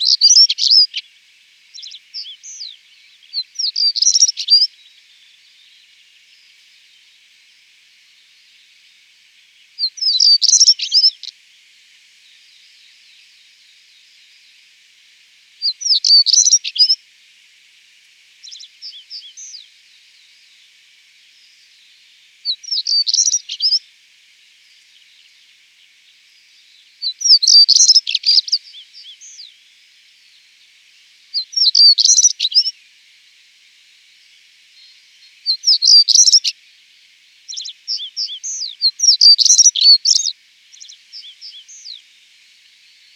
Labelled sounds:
European Stonechat (Saxicola rubicola)
- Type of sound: song